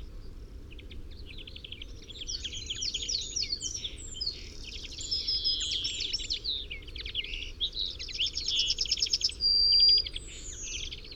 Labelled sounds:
Yellowhammer (Emberiza citrinella)
- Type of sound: song